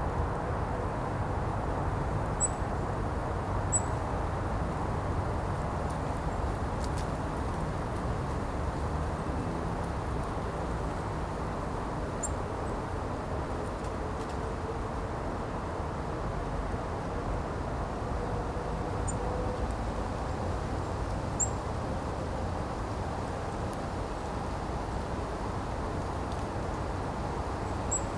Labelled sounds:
Willow Tit (Poecile montanus)
- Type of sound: call